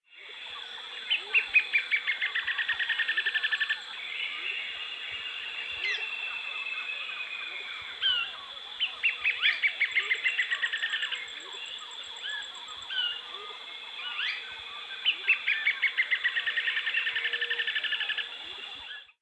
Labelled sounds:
White-flanked Antwren (Myrmotherula axillaris)
- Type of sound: song
- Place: Quebrada Upaquihua, San Martín, Peru
- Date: 2008-01-02 08:15
- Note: ID certainty 90%. (Archiv. tape 525 side A track 32 seq. A)